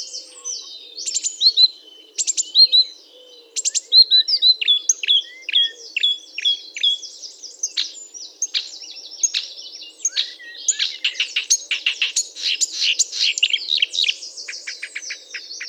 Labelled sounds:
Marsh Warbler (Acrocephalus palustris)
- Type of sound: song